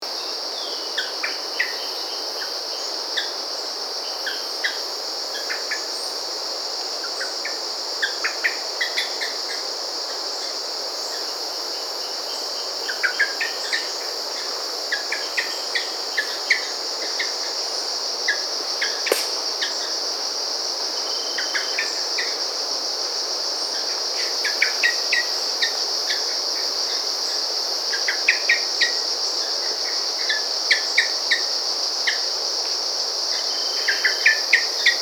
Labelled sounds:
Chestnut-bellied Thrush (Turdus fulviventris)
- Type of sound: call
- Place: Guacamayos Ridge, Napo, Ecuador
- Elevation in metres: 2200
- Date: 2008-01-11 09:30